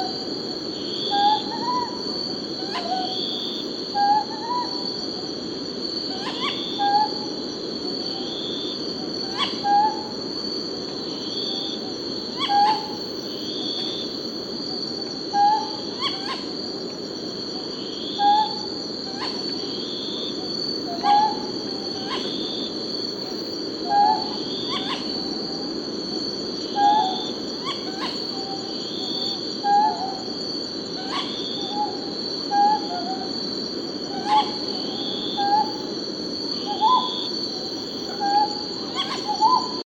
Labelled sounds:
Ryukyu Scops Owl (Otus elegans)